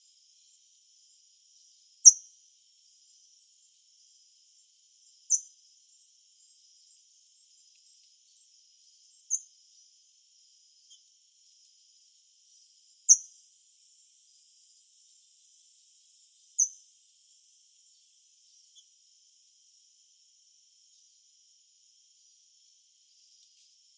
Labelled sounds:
Green-winged Saltator (Saltator similis)
- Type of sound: call
- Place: Reserva Ecológica de Guapi Açu (REGUA), RJ, Brazil
- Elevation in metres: 30
- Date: 2015-10-10 17:20
- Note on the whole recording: a pair calling